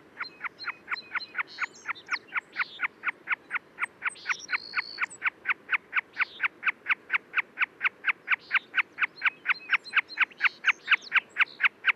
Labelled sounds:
Wilson's Snipe (Gallinago delicata)
- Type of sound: call